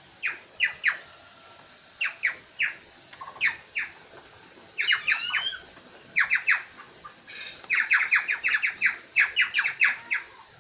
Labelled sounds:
Black-chested Jay (Cyanocorax affinis)